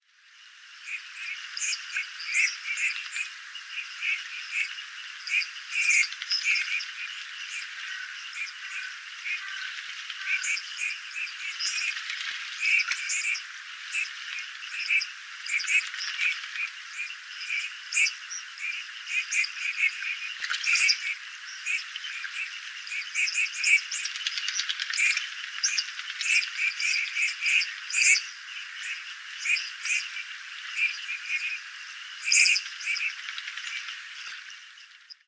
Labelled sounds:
Red-crested Pochard (Netta rufina)
- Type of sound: call
- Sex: female, male
- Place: Friedrichshafen-Strandbad FN, Baden-Wurttemberg, Germany
- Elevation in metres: 400
- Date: 2015-10-23 16:30
- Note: migranting birds, flock 100 Ind